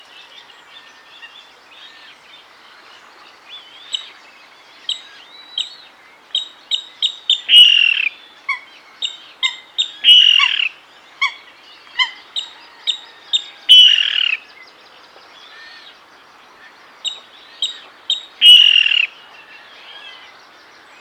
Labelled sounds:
Water Rail (Rallus aquaticus)
- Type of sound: song
- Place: Comines-Warneton, Hainaut, Wallonie, Belgium
- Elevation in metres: 10
- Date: 2018-06-28 06:30